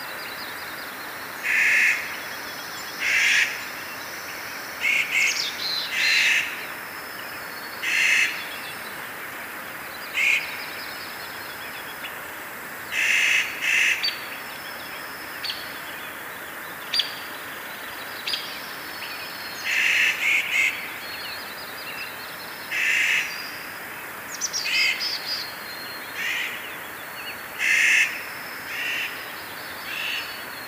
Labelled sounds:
Clark's Nutcracker (Nucifraga columbiana)
- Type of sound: call